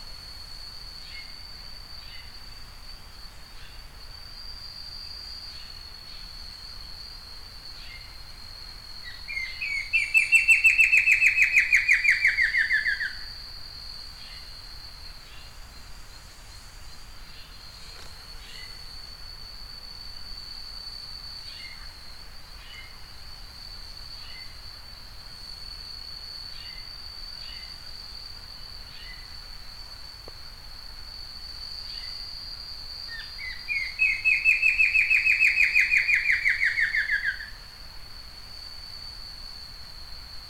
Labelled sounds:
Ivory-billed Woodcreeper (Xiphorhynchus flavigaster)